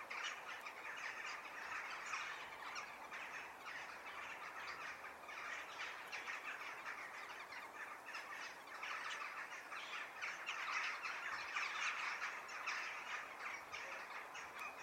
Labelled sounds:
Western Jackdaw (Coloeus monedula)